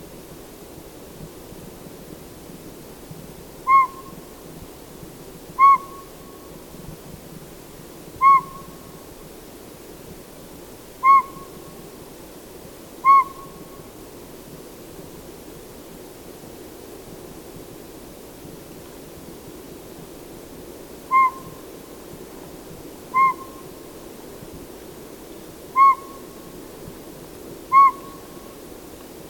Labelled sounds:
Northern Pygmy Owl (Glaucidium californicum)
- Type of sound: call